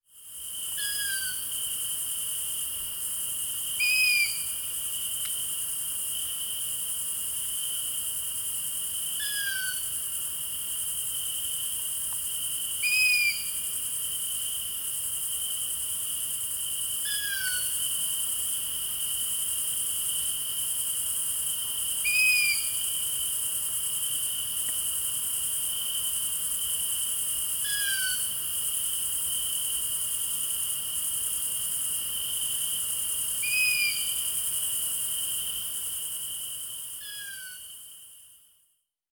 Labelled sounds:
Long-eared Owl (Asio otus)
- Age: juvenile
- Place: Parc Naturel régional du Luberon (near Villelaure), Vaucluse, Provence-Alpes-Côte d'Azur, France
- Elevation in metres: 170
- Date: 2009-08-09 22:30
- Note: call of two juveniles